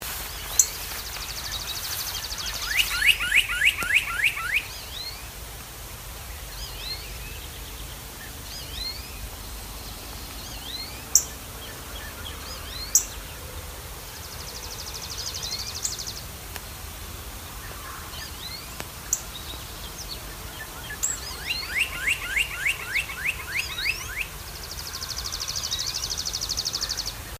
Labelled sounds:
Northern Cardinal (Cardinalis cardinalis)
- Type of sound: call, song
- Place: Tama (near Burlington), Des Moines, Iowa, United States
- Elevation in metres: 220
- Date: 2017-04-24 09:00